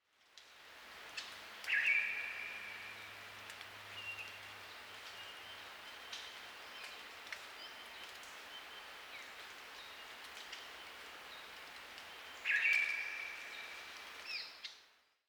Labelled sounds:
Grey Shrikethrush (Colluricincla harmonica)
- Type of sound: call
- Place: Royal National Park, New South Wales, Australia
- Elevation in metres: 100
- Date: 2013-06-13 07:30